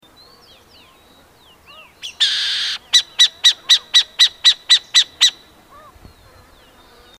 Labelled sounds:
Burrowing Owl (Athene cunicularia)
- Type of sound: call
- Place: Chicauma, Chile
- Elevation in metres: 800
- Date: 2014-10-25 10:00